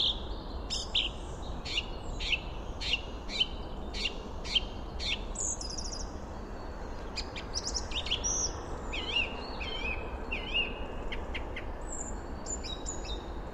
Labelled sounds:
Song Thrush (Turdus philomelos)
- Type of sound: song